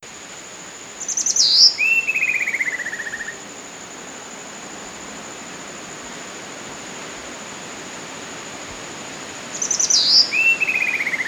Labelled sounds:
White-breasted Wood Wren (Henicorhina leucosticta)
- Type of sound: song
- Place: Quebrada Tigre, Panama
- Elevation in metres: 60
- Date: 2022-02-27 14:54